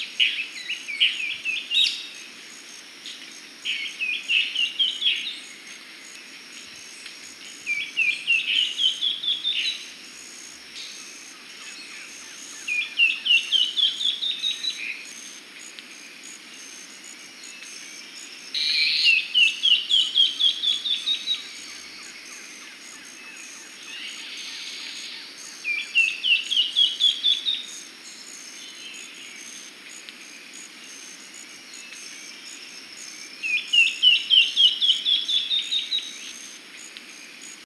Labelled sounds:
Long-winged Antwren (Myrmotherula longipennis)